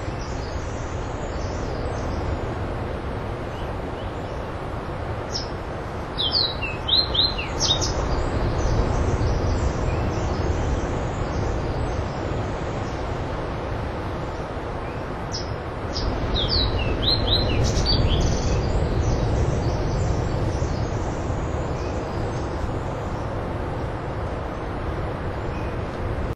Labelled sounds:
Sooty Fox Sparrow (Passerella unalaschcensis)
- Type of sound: song